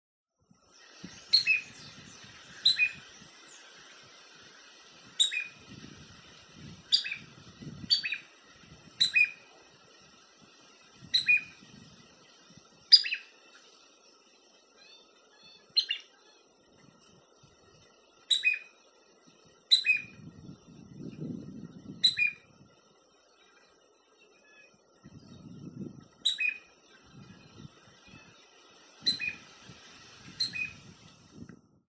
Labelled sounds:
Groove-billed Ani (Crotophaga sulcirostris)
- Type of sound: call, song
- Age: adult
- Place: Playa del Rey wetlands, Puntarenas, Costa Rica
- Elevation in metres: 10
- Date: 2023-09-05 13:30
- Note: calling youngster